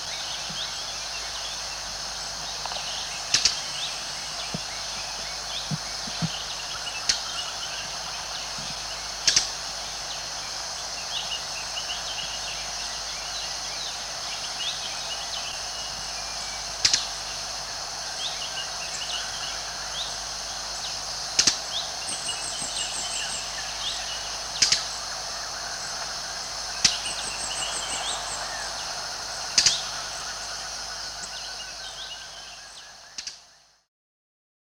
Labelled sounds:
Spectacled Spiderhunter (Arachnothera flavigaster)
- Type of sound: call